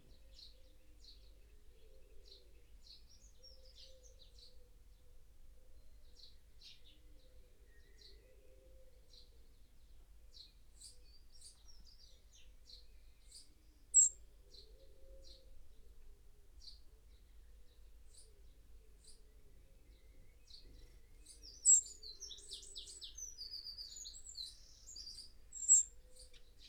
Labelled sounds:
Eurasian Wren (Troglodytes troglodytes)
- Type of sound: call